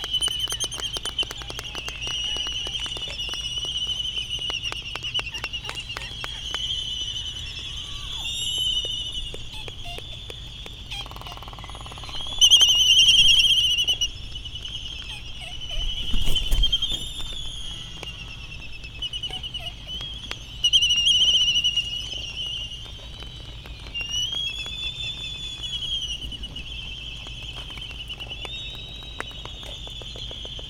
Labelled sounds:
Laysan Albatross (Phoebastria immutabilis)